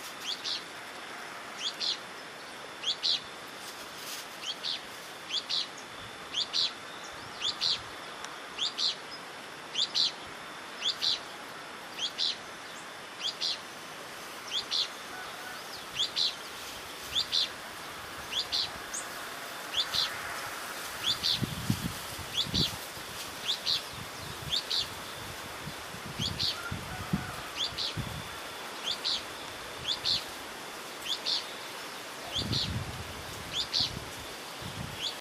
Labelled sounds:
Pale-breasted Spinetail (Synallaxis albescens)
- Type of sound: song